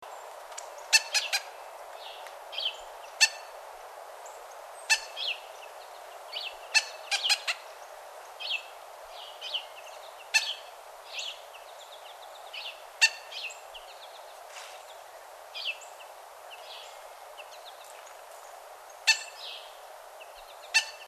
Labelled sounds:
Blue Jay (Cyanocitta cristata)
- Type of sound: Cooper's Hawk imitation
- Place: Elkins Park, United States
- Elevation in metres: 50
- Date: 2013-02-17 08:00